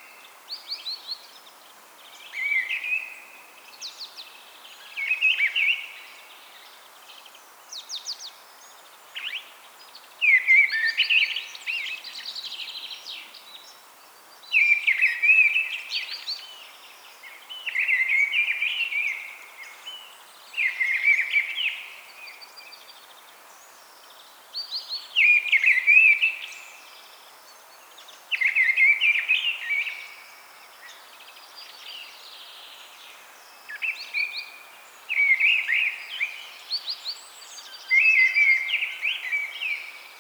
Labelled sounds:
Mistle Thrush (Turdus viscivorus)
- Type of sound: song